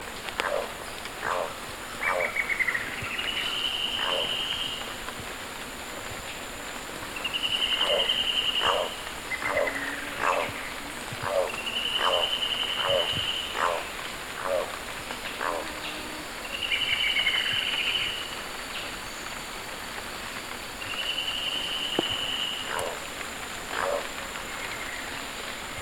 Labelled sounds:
Gould's Toucanet (Selenidera gouldii)
- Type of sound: song
- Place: Carajás, Aguas Claras area, Pará, Brazil
- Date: 2005-01-13 10:30
- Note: ID certainty 100%. (Archiv. tape 353 side B track 2 seq. B)